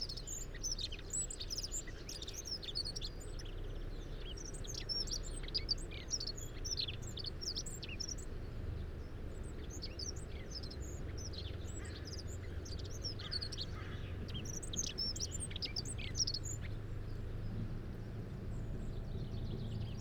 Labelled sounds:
Dunnock (Prunella modularis)
- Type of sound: song